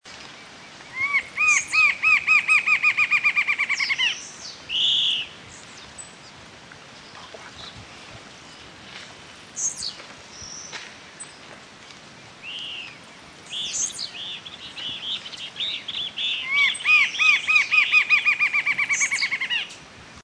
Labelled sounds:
Rufous-winged Antshrike (Thamnophilus torquatus)
- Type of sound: song
- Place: Bonito, state of Pernambuco, Brazil
- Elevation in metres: 450
- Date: 2004-04-03 17:00
- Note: open mountain area, at the edge of a sugarcane plantation